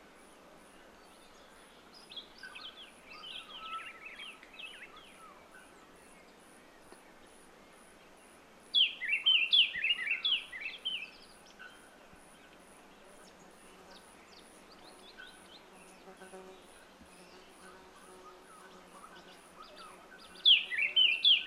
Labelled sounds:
Diademed Tanager (Stephanophorus diadematus)
- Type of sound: song